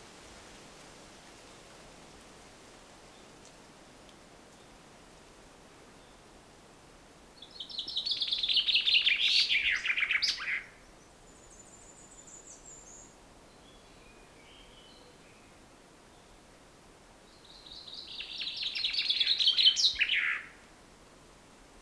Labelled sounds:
Common Chaffinch (Fringilla coelebs)
- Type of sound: song